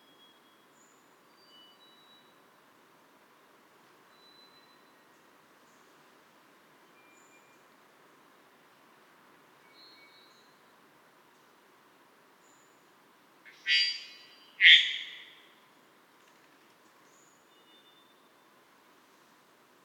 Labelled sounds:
Three-wattled Bellbird (Procnias tricarunculatus)
- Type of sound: song